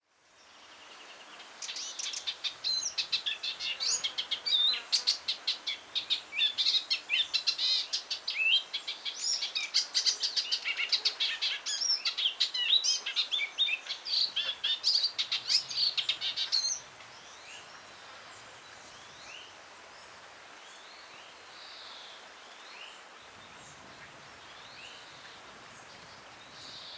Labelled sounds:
Western Olivaceous Warbler (Iduna opaca)
- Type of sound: song
- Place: Tinja, Gouvernorat de Bizerte, Tunisia
- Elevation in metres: 20
- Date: 2015-05-12 11:00